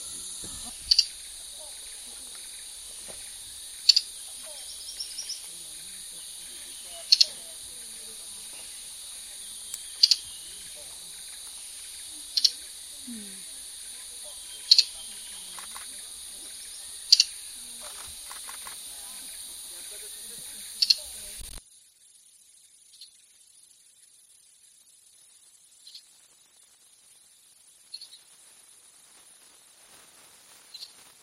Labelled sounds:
Spectacled Spiderhunter (Arachnothera flavigaster)
- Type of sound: call
- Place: Borneo Rainforest Lodge, Danum Valley, Sabah, Borneo, Malaysia
- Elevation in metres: 170
- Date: 2015-04-15 16:30